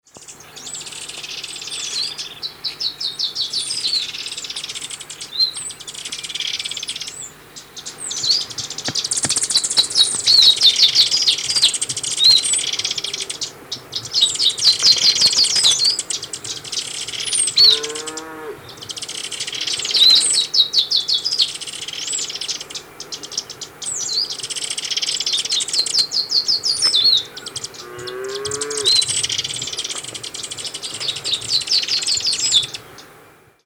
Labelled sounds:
Superciliaried Hemispingus (Thlypopsis superciliaris)
- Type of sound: call
- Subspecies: maculifrons
- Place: Azuay: Laguna Llaviuco, Cajas plateau, Ecuador
- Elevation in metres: 3150
- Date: 1997-01-31 06:30